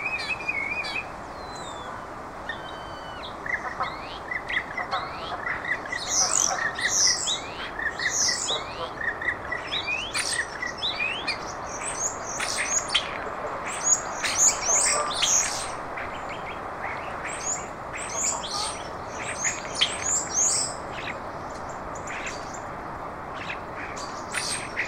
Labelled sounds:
Common Starling (Sturnus vulgaris)
- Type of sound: song